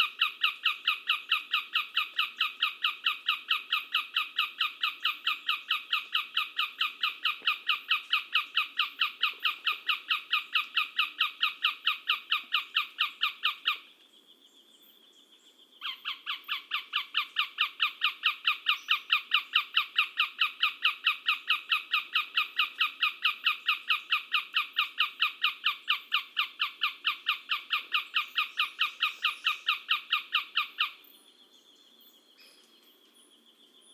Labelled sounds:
Magdalena Tapaculo (Scytalopus rodriguezi)
- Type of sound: song